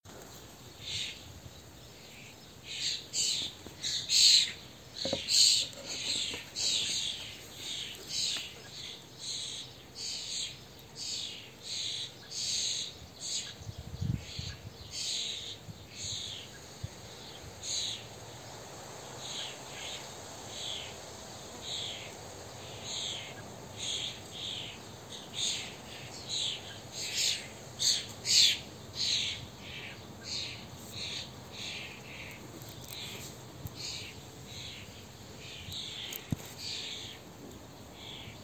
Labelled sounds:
Spotless Starling (Sturnus unicolor)
- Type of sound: call
- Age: juvenile
- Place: Cuenca Alta del Manzanares (near Soto del Real), Madrid, Comunidad de Madrid, Spain
- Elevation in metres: 950
- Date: 2020-05-09 7:30